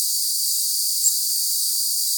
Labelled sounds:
Black-and-white Warbler (Mniotilta varia)
- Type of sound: nocturnal flight call
- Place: Rahway, Union County, New Jersey, United States
- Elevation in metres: 10
- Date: 2021-09-02 21:00
- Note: Nine hours of recording starting at 9:00 pm EST. Suburban neighborhood